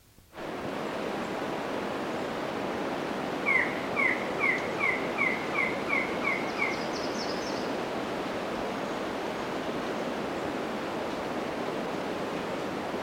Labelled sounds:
Uniform Antshrike (Thamnophilus unicolor)
- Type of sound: song
- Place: Huila, San Agustín, Reserva Los Yalcones, Cerca a la casa de la Reserva, Colombia
- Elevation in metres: 2500
- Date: 2005-08-18